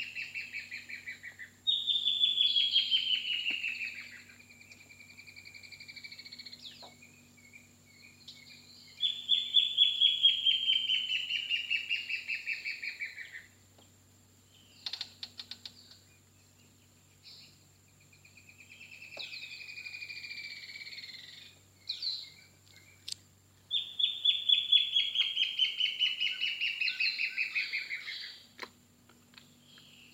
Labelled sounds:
Ash-breasted Antbird (Myrmoborus lugubris)
- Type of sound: song